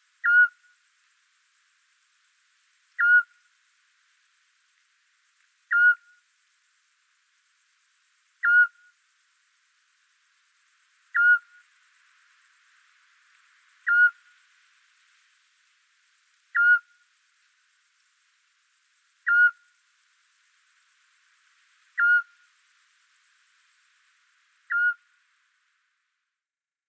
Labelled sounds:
Eurasian Scops Owl (Otus scops)
- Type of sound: song